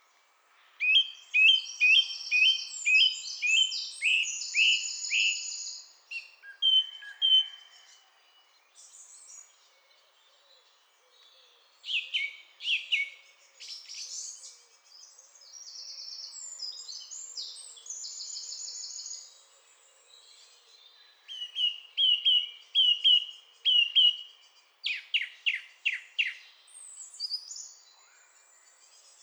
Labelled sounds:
Song Thrush (Turdus philomelos)
- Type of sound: song
- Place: Arrondissement de Bayonne (near Anglet), Pyrénées-Atlantiques, Nouvelle-Aquitaine, le Maharin, France
- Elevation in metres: 10
- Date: 2022-05-25 08:09